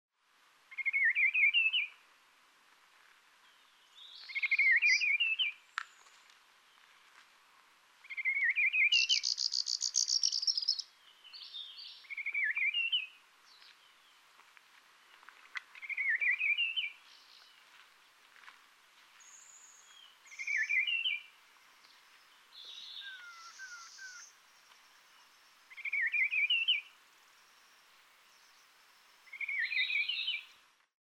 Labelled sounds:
Hoary-throated Barwing (Actinodura nipalensis)
- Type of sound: song
- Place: Upper Mandala road, Arrunachal Pradesh, India
- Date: 2018-04-05 07:00
- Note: Either this species or Streak-throated Barwing, visual ID problematic in this contact zone